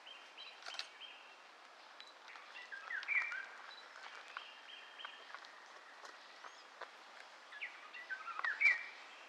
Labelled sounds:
African Hill Babbler (Sylvia abyssinica)
- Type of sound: song
- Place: Korogwe, Tanga, Tanzania
- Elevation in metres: 1800
- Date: 2012-10-28 10:30